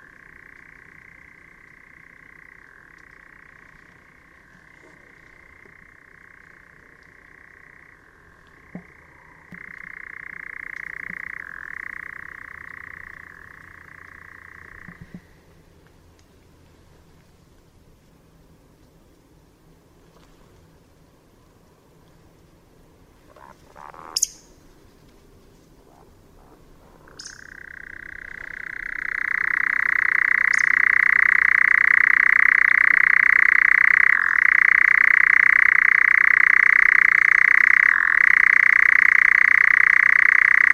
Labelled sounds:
European Nightjar (Caprimulgus europaeus)
- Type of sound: song